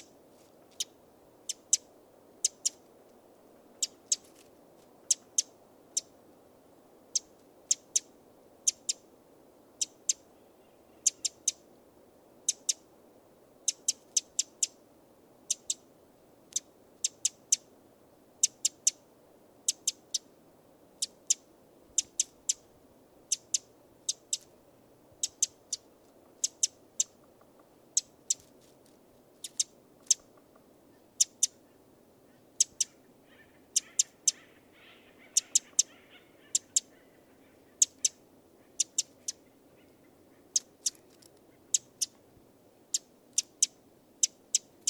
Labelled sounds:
Pacific Wren (Troglodytes pacificus)
- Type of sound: call